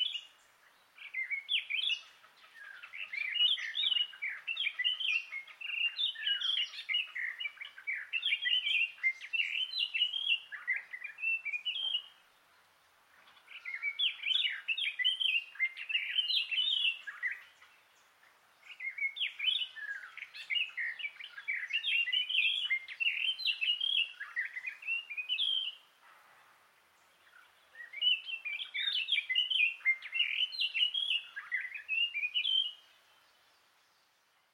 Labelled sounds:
Rüppell's Robin-Chat (Cossypha semirufa)
- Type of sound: song